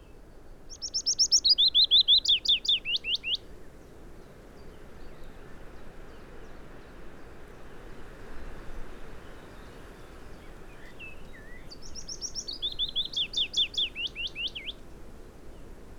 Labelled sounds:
Willow Warbler (Phylloscopus trochilus)
- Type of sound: song